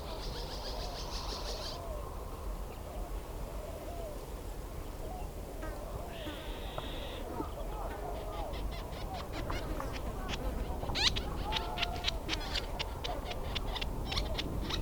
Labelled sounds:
Scissor-tailed Kite (Chelictinia riocourii)